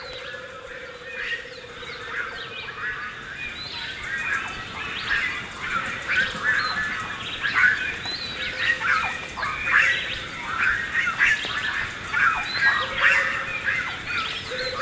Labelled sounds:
Red-rumped Cacique (Cacicus haemorrhous)
- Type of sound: alarm call, call, song
- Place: PP Urugua-i, Misiones, Argentina
- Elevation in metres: 320
- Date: 2018-12-02 06:00